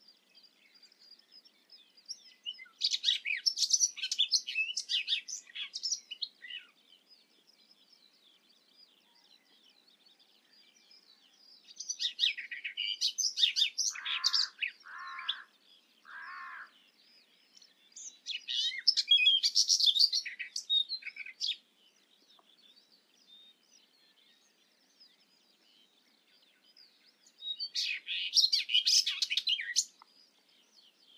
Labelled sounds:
Common Whitethroat (Curruca communis)
- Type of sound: song